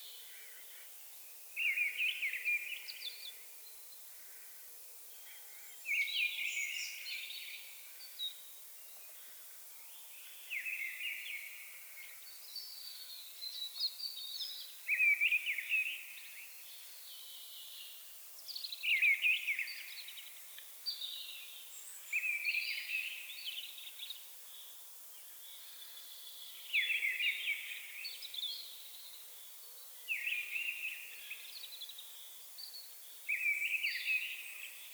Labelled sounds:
Mistle Thrush (Turdus viscivorus)
- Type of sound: song